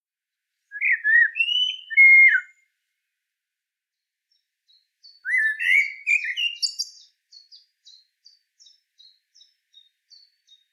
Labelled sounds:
Common Blackbird (Turdus merula)
- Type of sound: song
- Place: Recklinghausen, Ruhrgebiet, Nordrhein-Westfalen, Germany
- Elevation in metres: 50
- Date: 2017-07-02 15:45